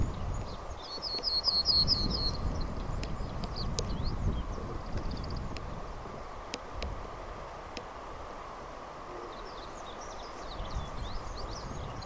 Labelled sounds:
Pine Bunting (Emberiza leucocephalos)
- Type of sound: song
- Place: Terelj NP, Erdene, Tov, Mongolia
- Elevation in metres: 1600
- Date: 2017-06-16 06:30
- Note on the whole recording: Nesting close to the ger camp